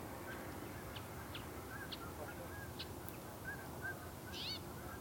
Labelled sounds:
Brambling (Fringilla montifringilla)
- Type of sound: flight call
- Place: Kalmthout, Antwerpen, Vlaanderen, Belgium
- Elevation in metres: 20
- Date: 2020-09-19 08:00